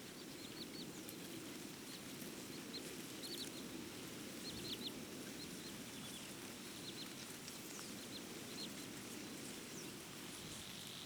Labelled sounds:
Savi's Warbler (Locustella luscinioides)
- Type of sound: song